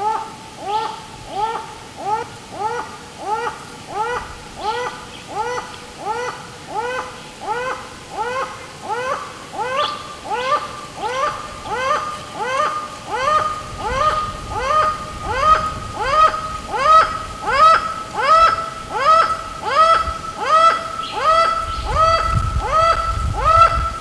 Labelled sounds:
Laughing Falcon (Herpetotheres cachinnans)
- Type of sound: song